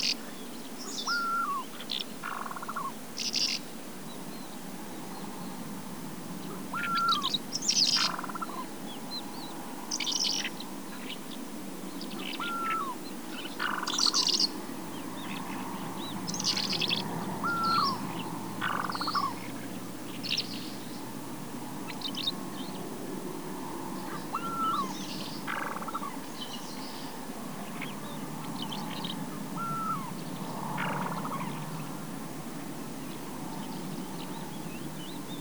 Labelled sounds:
Black-bellied Sandgrouse (Pterocles orientalis)
- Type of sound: flight call